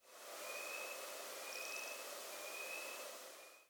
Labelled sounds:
Mistle Thrush (Turdus viscivorus)
- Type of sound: nocturnal flight call
- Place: Groningen, Groningen, Groningen, Netherlands
- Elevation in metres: 0
- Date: 2019-10-30 04:00